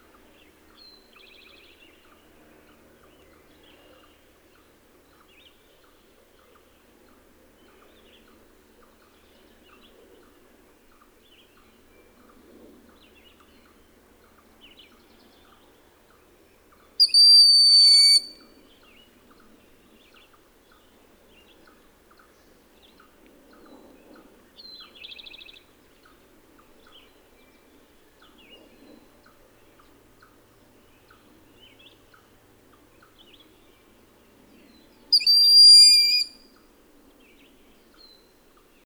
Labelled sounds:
Broad-winged Hawk (Buteo platypterus)
- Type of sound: call